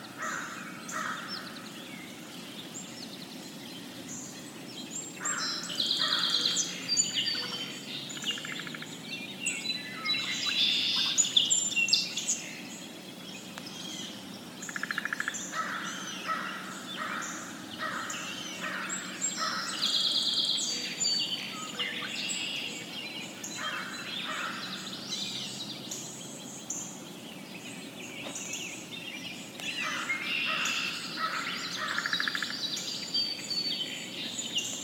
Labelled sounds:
Song Sparrow (Melospiza melodia)
- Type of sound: song